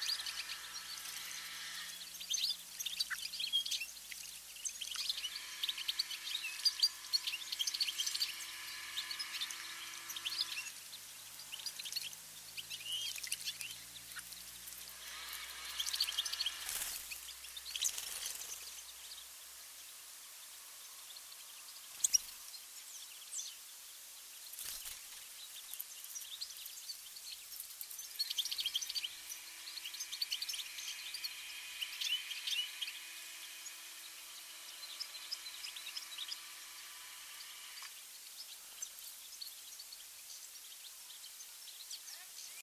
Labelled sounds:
European Goldfinch (Carduelis carduelis)